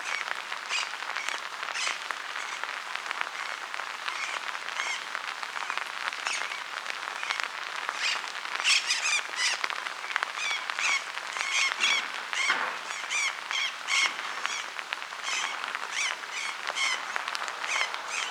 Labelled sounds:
Austral Parakeet (Enicognathus ferrugineus)